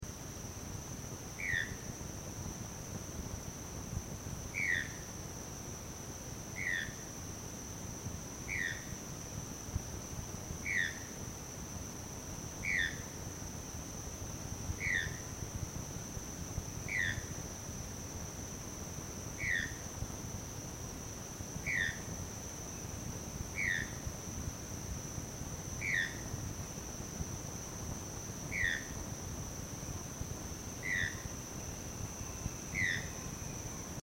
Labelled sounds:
Channel-billed Toucan (Ramphastos vitellinus)
- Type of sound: song
- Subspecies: culminatus
- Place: Cerro El Teteo, Apure, Venezuela
- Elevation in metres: 500
- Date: 1985-12-29
- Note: One bird of a pair calling from treetop